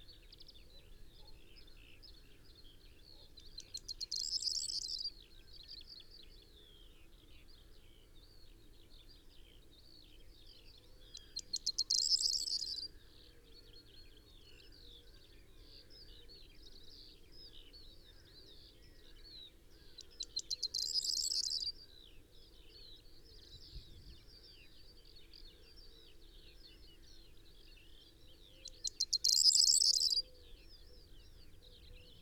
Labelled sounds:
Corn Bunting (Emberiza calandra)
- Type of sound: song